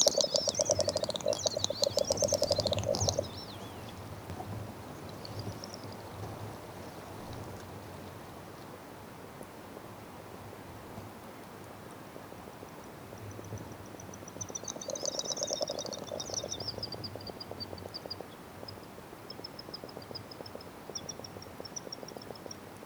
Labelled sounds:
Great Snipe (Gallinago media)
- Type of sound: song